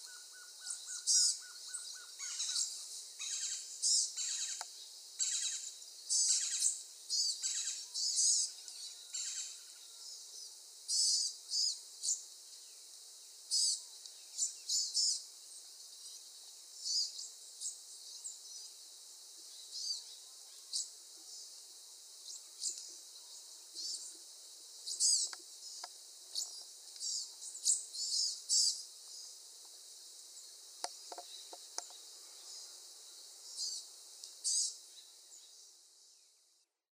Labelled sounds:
Red-legged Honeycreeper (Cyanerpes cyaneus)
- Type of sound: call